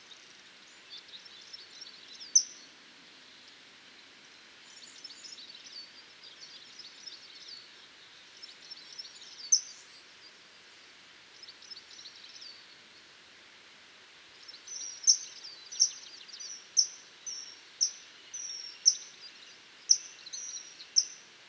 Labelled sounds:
Common Kingfisher (Alcedo atthis)
- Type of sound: song